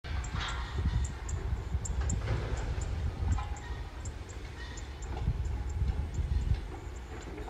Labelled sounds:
Zitting Cisticola (Cisticola juncidis)
- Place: Wenzhou Shi, Zhejiang Sheng, China
- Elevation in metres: 10
- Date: 2021-05-15 10:30